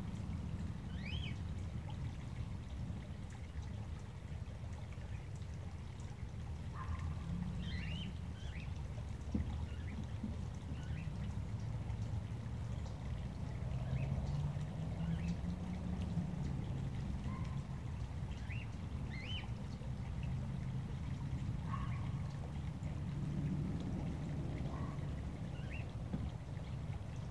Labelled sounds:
Cockatiel (Nymphicus hollandicus)
- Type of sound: call